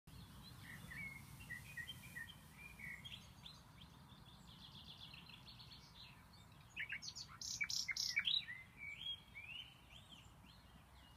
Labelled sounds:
Common Nightingale (Luscinia megarhynchos)
- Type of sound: song
- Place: Taizé, Saône-et-Loire, Bourgogne Franche-Comté, France
- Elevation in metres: 240
- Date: 2017-05-07 16:41
- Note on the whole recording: Blackbird starts and nightingale answers I am uploading several tracks all taken in the week 7-14 May 2017. I assume the bird(s) featured are the same individuals defending their territory. There were other nightingales in other trees in the same location. I recorded this on an iPad and subsequently extracted the sound using free software. I did not change the recording in any way. The bird was in trees on the edge of an escarpment, as far as I could tell in the middle of the canopy, although I did not see it. I was about 4m away